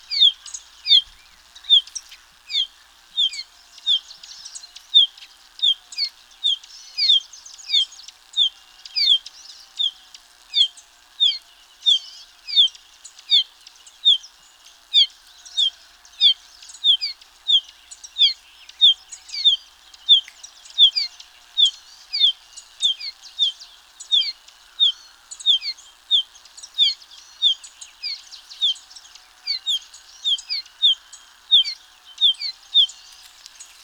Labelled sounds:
Olive Warbler (Peucedramus taeniatus)
- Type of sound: call
- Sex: female, male
- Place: Parque las maravillas, Topilejo, Mexico
- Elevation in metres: 2900
- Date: 2019-02-18 09:00
- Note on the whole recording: wildtronics mono amplified Tascam Dr05 the notes without harmonic are from the male, the one with harmonic are from the female. It's a couple following each others and no stop calling